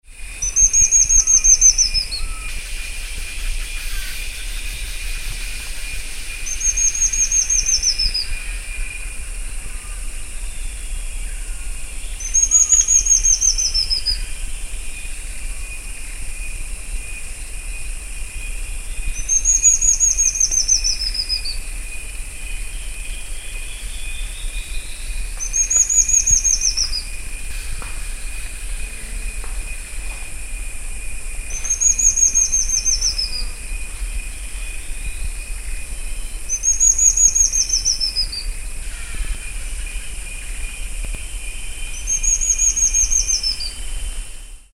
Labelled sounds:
Rio Madeira Stipplethroat (Epinecrophylla amazonica)
- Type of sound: song
- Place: Tipishca Lodge, Madre de Dios, Peru
- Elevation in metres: 150
- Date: 2009-09-27 09:45